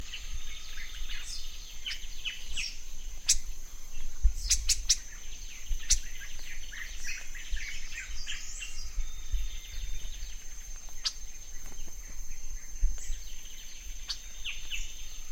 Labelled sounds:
Strange Weaver (Ploceus alienus)
- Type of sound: call
- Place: Kahuzi-Biega National Park, Mount Bugulumiza, Congo (Democratic Republic)
- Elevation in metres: 2400
- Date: 2012-04-24
- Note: Possibly in response to playback. Seen